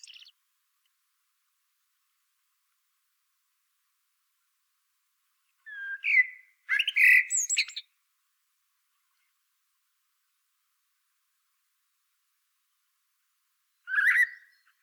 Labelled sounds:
Common Blackbird (Turdus merula)
- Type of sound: song